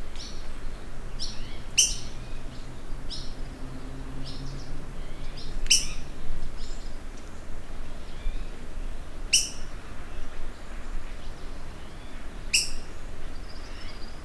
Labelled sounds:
Black-headed Grosbeak (Pheucticus melanocephalus)
- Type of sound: call